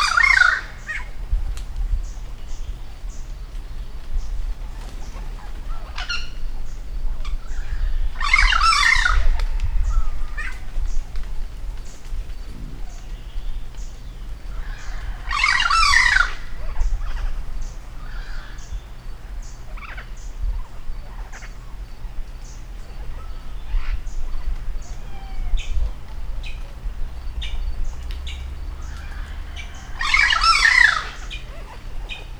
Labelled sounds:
Cuban Crow (Corvus nasicus)
- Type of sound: call